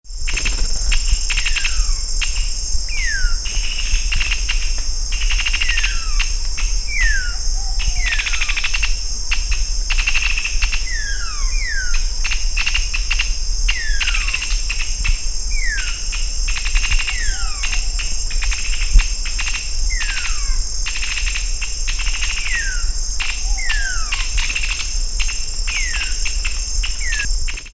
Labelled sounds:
Fasciated Antshrike (Cymbilaimus lineatus)
- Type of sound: alarm calls?
- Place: Amazon Manu Lodge, Madre de Dios, Peru
- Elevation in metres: 260
- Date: 2008-04-27 13:45
- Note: 3 birds; in response to tape of these same calls